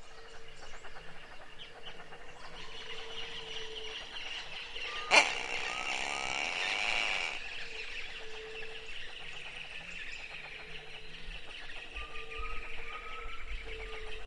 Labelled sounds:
Black-collared Hawk (Busarellus nigricollis)
- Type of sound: call